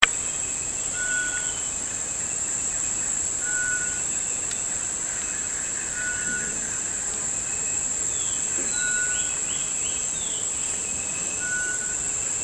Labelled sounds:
White-tailed Alethe (Alethe diademata)
- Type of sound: song
- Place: Ankasa NR, Ghana
- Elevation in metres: 100
- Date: 2019-11-08 10:30
- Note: A bird calling from the forest floor in dense undergrowth